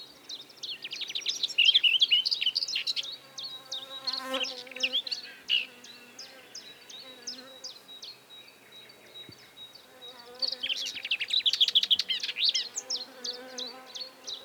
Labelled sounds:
Hume's Whitethroat (Curruca althaea)
- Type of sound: song